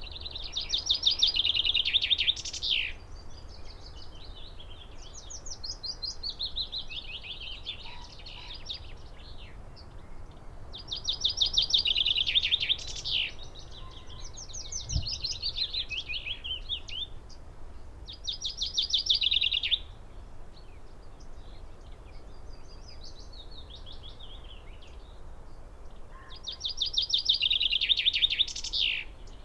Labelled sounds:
Common Chaffinch (Fringilla coelebs)
- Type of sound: song